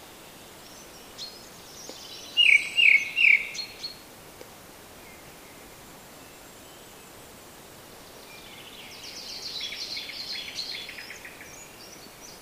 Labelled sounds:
Ring Ouzel (Turdus torquatus)
- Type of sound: song